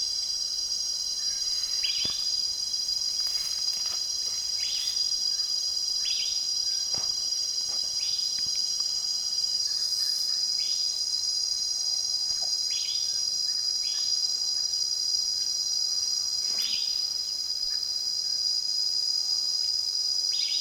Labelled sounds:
Sombre Greenbul (Andropadus importunus)
- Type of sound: call